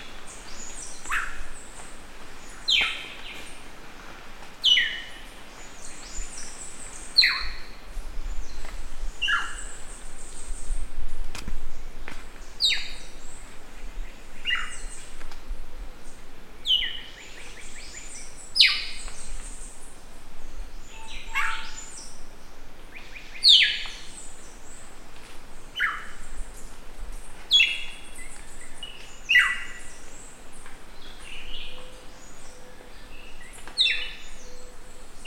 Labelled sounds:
Pearly-eyed Thrasher (Margarops fuscatus)
- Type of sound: song